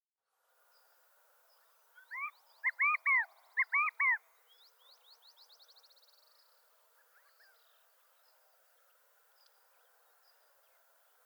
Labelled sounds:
California Quail (Callipepla californica)
- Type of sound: song
- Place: Sheephead Mt Rd by I-8 rest area, N of Buckman Springs Rd, Cleveland National Forest, San Diego Co, California, United States
- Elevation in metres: 1400
- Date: 2013-04-12 08:01